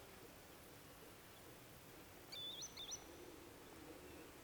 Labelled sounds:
Green Sandpiper (Tringa ochropus)
- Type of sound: flight call
- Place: Gmina Rydzyna (near Tarnowałąka), leszczyński, Greater Poland Voivodeship, Poland
- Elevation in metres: 80
- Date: 2021-09-12 18:35